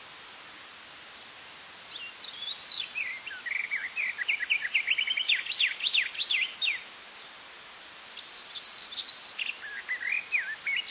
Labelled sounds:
Garden Warbler (Sylvia borin)
- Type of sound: song